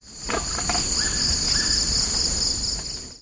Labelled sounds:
Hooded Pitta (Pitta sordida)
- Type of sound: call
- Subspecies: cucullata
- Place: Central Catchment Nature Reserve, Singapore
- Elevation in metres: 60
- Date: 2016-01-03 06:30